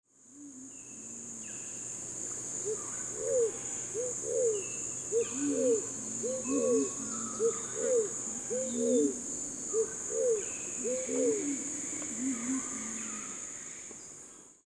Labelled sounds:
Claret-breasted Fruit Dove (Ptilinopus viridis)
- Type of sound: song
- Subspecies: pectoralis
- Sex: male
- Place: Waigeo, Raja Ampat Islands, West Papua, Indonesia
- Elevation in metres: 750
- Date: 2014-12-27 10:53